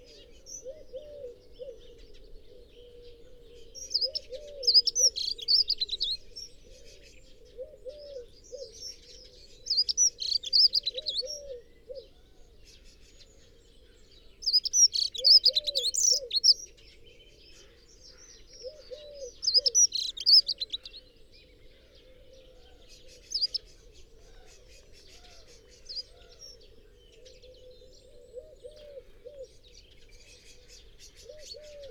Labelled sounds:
Dunnock (Prunella modularis)
- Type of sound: song